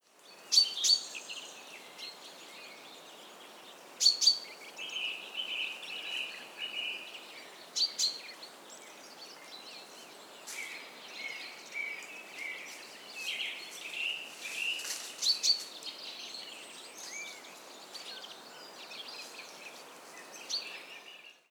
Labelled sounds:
Common Chaffinch (Fringilla coelebs)
- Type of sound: call
- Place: Sainte-Colombe-sur-Guette, Aude, Occitanie, France
- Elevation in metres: 1300
- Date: 2021-02-21 08:00
- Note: High-pass filtered (1250Hz, 6dB). d100 + em272 clippy stereo